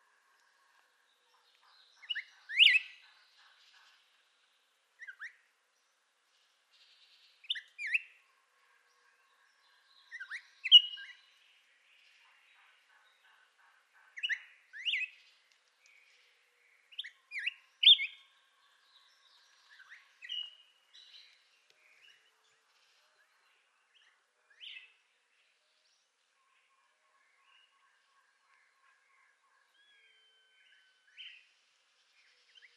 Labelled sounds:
Yellow Grosbeak (Pheucticus chrysopeplus)